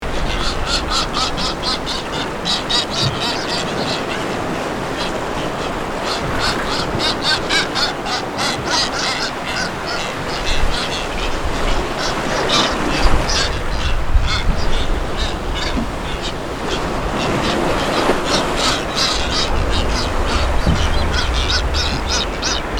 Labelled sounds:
Blue-footed Booby (Sula nebouxii)
- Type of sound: call
- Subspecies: nebouxii
- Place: off Nuqui, Choco, Colombia
- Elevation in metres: 0
- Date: 2008-07-23 07:30
- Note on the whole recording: calls from birds around a nesting colony on a large off-shore rock. Lots of ocean noise in the background